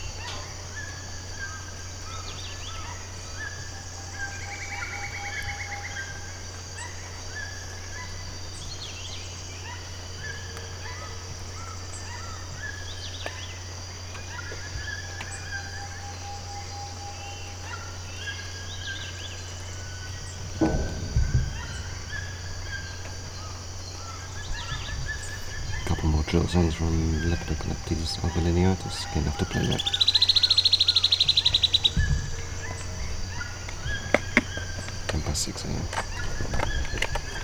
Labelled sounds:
Guianan Woodcreeper (Lepidocolaptes albolineatus)
- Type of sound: song